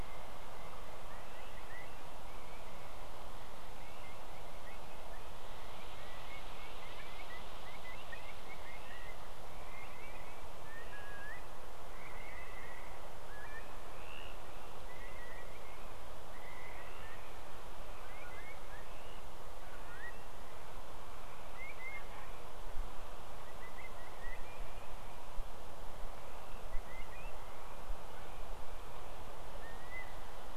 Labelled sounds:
Eurasian Curlew (Numenius arquata)
- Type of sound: nocturnal flight call
- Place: Arrondissement d'Arles (near Arles), Bouches-du-Rhone, Provence-Alpes-Côte d'Azur, France
- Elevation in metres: 0
- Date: 2024-04-01 05:00